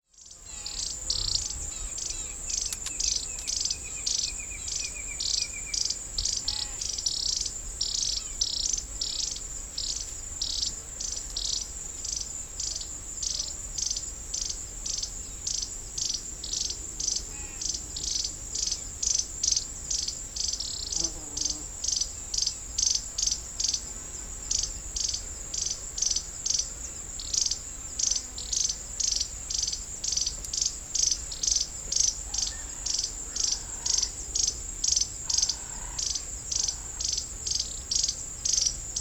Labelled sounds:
Long-billed Crombec (Sylvietta rufescens)
- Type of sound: call
- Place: Manyeleti Game Reserve, South Africa
- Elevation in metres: 360
- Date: 2023-08-31 17:00